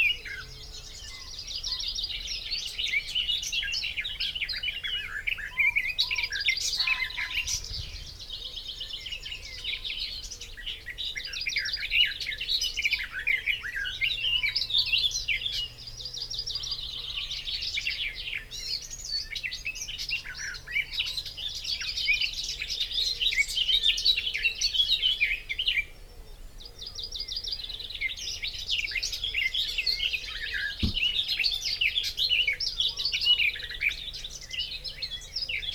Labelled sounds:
Garden Warbler (Sylvia borin)
- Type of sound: song